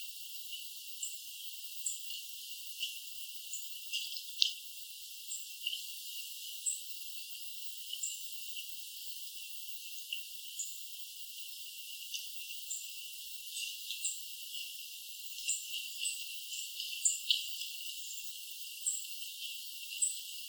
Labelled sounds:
Song Thrush (Turdus philomelos)
- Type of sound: call